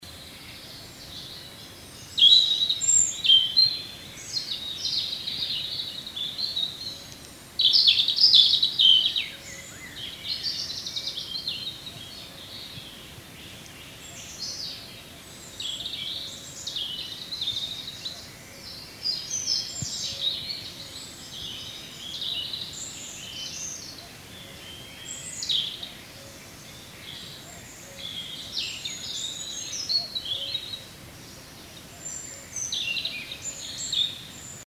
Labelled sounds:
European Robin (Erithacus rubecula)
- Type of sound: song
- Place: Gurre Sø, Denmark
- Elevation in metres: 10
- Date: 1982-05-25